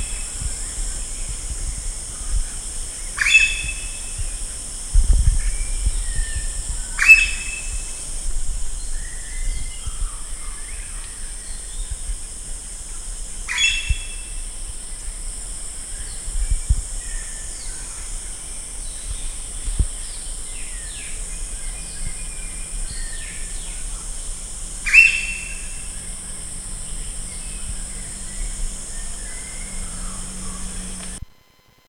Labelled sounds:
Andaman Woodpecker (Dryocopus hodgei)
- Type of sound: call